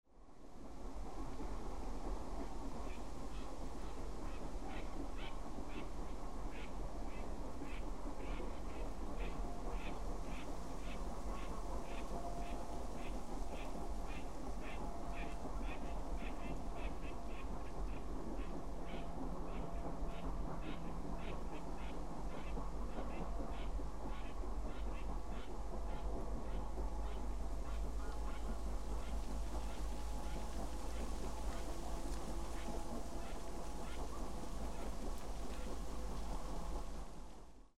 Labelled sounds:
Eurasian Teal (Anas crecca)
- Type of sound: call
- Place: Akcja Siemianowka Bird Ringing Station (near Siemianowka), Podlaskie Voivodeship, Poland
- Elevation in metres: 150
- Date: 2020-10-22 18:00
- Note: Recorded with Wildlife Acoustics SM4. Recorded in shrubs between forest and wetland. Noise from a passing train in background